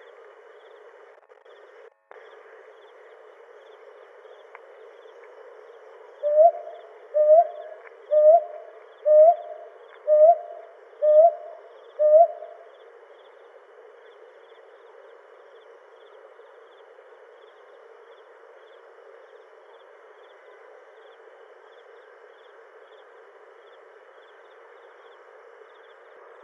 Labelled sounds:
Hume's Hawk-Owl (Ninox obscura)
- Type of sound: song